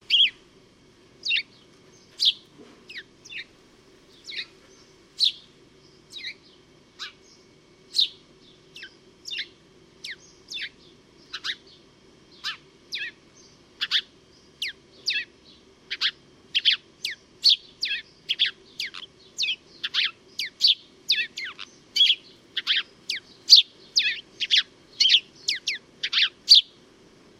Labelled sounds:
House Sparrow (Passer domesticus)
- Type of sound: song
- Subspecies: hufufae
- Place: Sohar, Green Oasis hotel, Oman
- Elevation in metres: 40
- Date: 2009-12-27 10:45